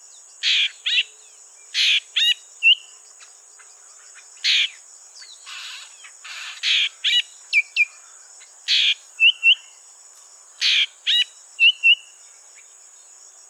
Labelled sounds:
Black Drongo (Dicrurus macrocercus)
- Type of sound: song